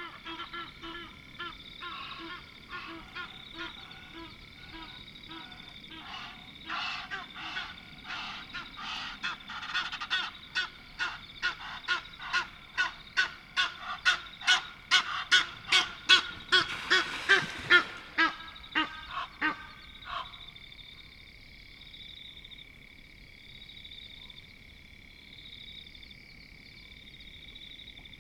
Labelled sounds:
Egyptian Goose (Alopochen aegyptiaca)
- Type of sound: call